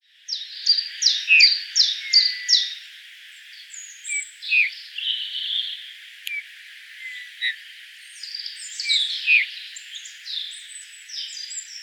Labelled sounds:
Eurasian Bullfinch (Pyrrhula pyrrhula)
- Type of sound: song
- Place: Riesewohld, Dithmarschen, Schleswig-Holstein, Germany
- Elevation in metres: 30
- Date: 2011-04-06